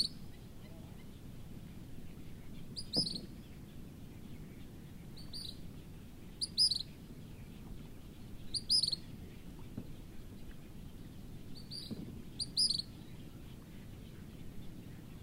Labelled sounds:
Grey Kingbird (Tyrannus dominicensis)
- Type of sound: song